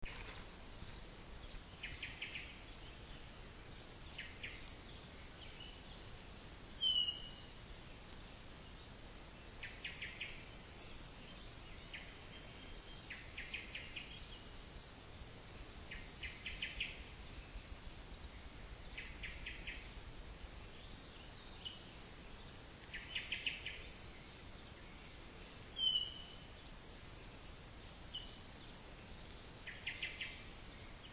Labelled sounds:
Hermit Thrush (Catharus guttatus)
- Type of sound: call
- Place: Little Green Lake, Cariboo, British Columbia, Canada
- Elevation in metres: 1300
- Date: 2010-06-19 05:08
- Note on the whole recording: Both contact calls and flight calls given by a single Hermit Thrush. Orange-crowned Warbler contact calls in background